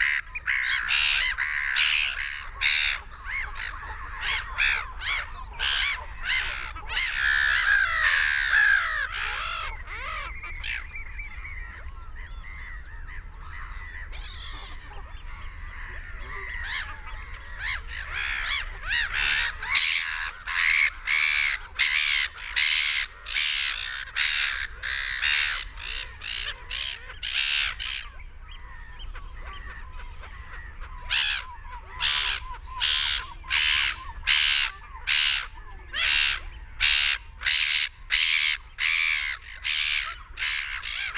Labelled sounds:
Black-headed Gull (Chroicocephalus ridibundus)